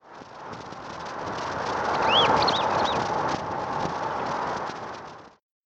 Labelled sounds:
Woodlark (Lullula arborea)
- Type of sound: flight call, nocturnal flightcall
- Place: Hägendorf, Olten, Solothurn, Switzerland
- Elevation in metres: 500
- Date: 2018-03-04 00:32